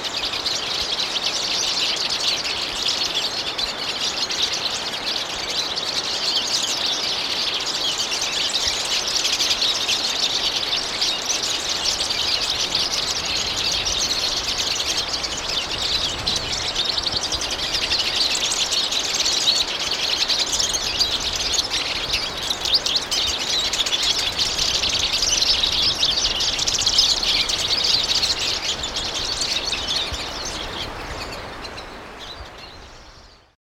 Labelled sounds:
Black-chinned Siskin (Spinus barbatus)
- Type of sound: song